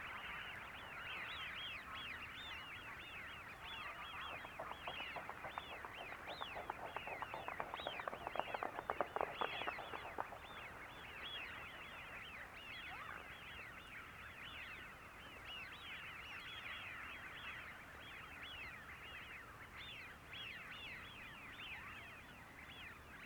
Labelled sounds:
Eurasian Wigeon (Mareca penelope)
- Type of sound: call